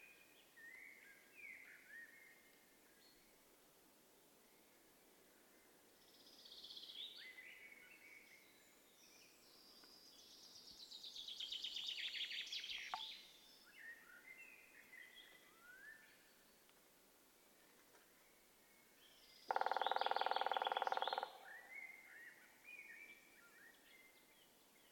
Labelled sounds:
Grey-headed Woodpecker (Picus canus)
- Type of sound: drumming